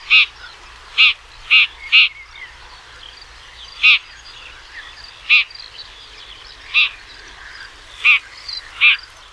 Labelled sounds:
Red-backed Shrike (Lanius collurio)
- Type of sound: alarm call
- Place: Barwik, Biebrza Marshes, Poland
- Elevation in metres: 100
- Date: 2011-05-23 07:00